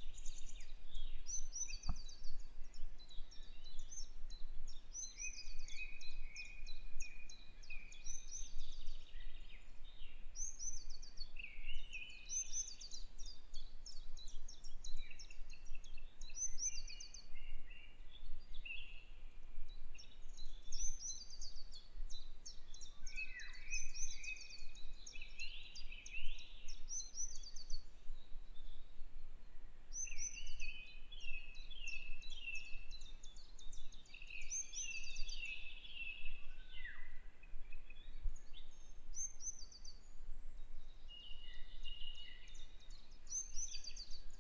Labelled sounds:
Eurasian Blue Tit (Cyanistes caeruleus)
- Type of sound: song